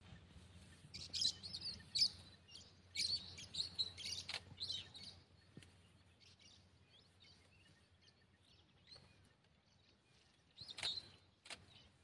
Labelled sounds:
Meyer's Parrot (Poicephalus meyeri)
- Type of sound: call
- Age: adult
- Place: Seronera, Serengeti, Mara Region, Tanzania
- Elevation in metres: 1500
- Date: 2022-12-07 8:47